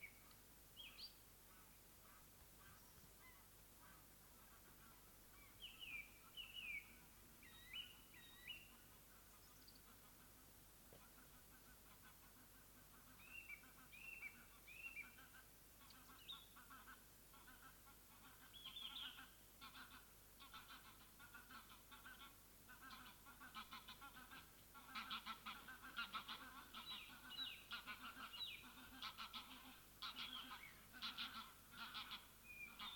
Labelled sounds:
Song Thrush (Turdus philomelos)
- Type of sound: song